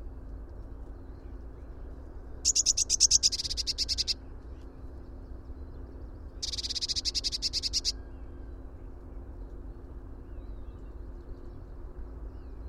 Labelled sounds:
Eurasian Blue Tit (Cyanistes caeruleus)
- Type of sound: song